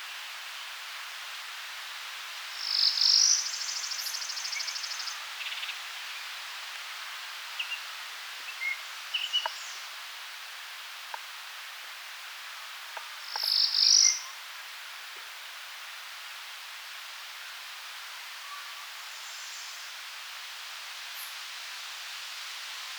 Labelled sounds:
Cerulean Warbler (Setophaga cerulea)
- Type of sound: song